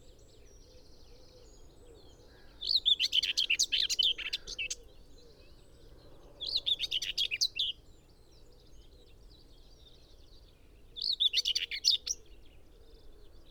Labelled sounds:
Common Whitethroat (Curruca communis)
- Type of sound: song